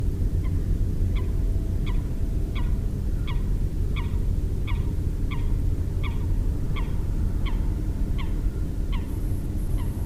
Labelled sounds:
Eurasian Coot (Fulica atra)
- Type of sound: call
- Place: 's-Gravenzande, Westland, Zuid-Holland, Netherlands
- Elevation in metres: 0
- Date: 2021-06-14 03:37